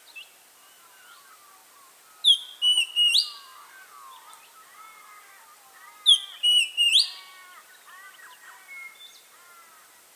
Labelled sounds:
Southern Scrub Robin (Drymodes brunneopygia)
- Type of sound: song